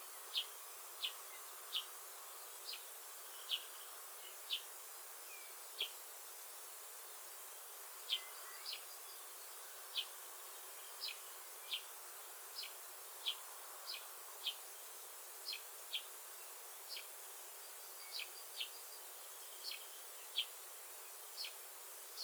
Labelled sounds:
Eurasian Tree Sparrow (Passer montanus)